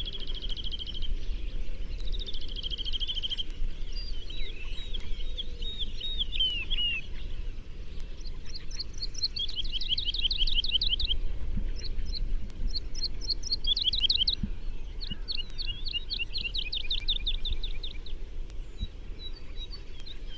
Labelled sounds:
Woodlark (Lullula arborea)
- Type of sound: song